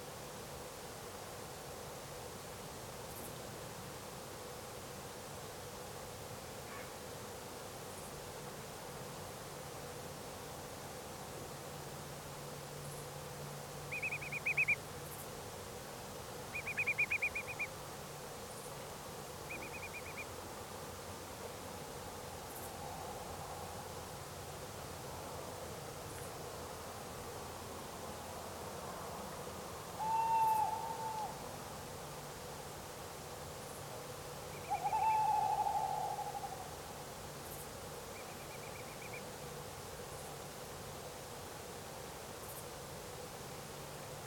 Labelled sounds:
Eurasian Whimbrel (Numenius phaeopus)
- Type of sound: nocturnal flight call